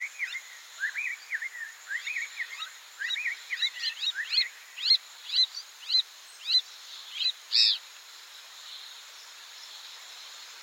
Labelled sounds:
Moustached Treeswift (Hemiprocne mystacea)
- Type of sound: call
- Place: Buru, Indonesia
- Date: 1999-01-01
- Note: Previously published on AVoCet as AV4215. Certainty: not specifically indicated; recordist normally sees birds recorded and indicates if any question. GPS: known to be from Mada area. noise reduction